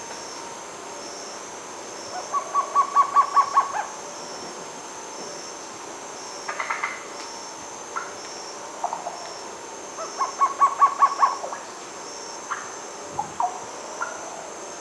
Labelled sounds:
Lattice-tailed Trogon (Trogon clathratus)
- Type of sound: song
- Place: Teleférico, Rain Forest, Pococí, Limón Province, Costa Rica
- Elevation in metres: 420
- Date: 2024-02-04 07:30